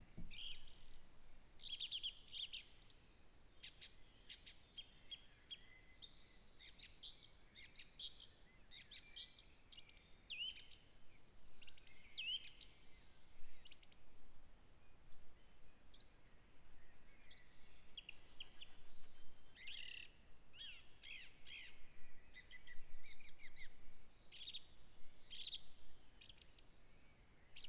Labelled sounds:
Song Thrush (Turdus philomelos)
- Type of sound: song
- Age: adult
- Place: Dubrava, Brescki rajon, Brest Region, Belarus
- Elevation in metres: 160
- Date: 2016-04-16 08:00